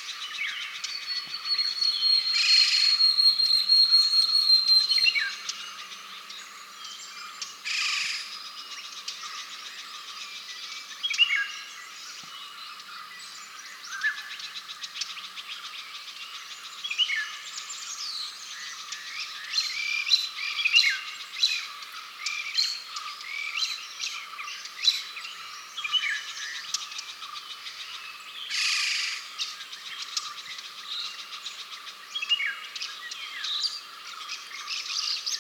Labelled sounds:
Rufous Babbler (Argya subrufa)
- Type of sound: call